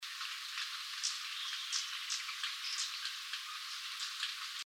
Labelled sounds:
Versicolored Emerald (Chrysuronia versicolor)
- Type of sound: call
- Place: Ciudad Pérdida/ Puerto Santander, Amazonas, Colombia
- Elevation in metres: 320
- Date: 2022-02-18 09:00